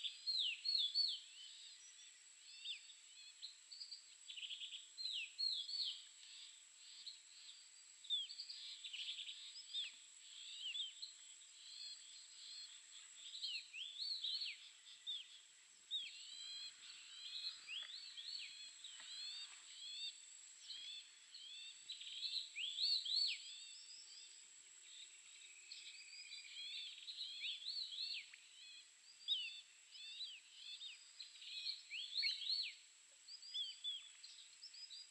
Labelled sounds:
Vinous-throated Parrotbill (Sinosuthora webbiana)
- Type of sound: call